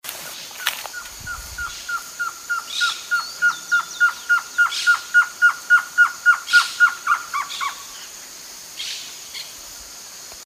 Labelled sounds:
Surucua Trogon (Trogon surrucura)
- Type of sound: song
- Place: Parque Nacional Chaco, Chaco, Argentina
- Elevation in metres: 80
- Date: 2016-11-21 12:30